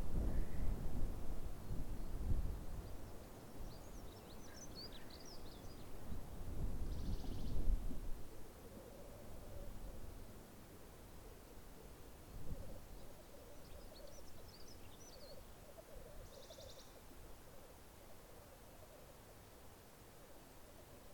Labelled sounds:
Black Grouse (Lyrurus tetrix)
- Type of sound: song